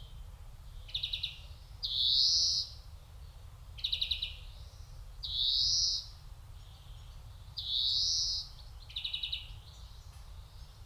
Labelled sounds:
European Greenfinch (Chloris chloris)
- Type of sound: song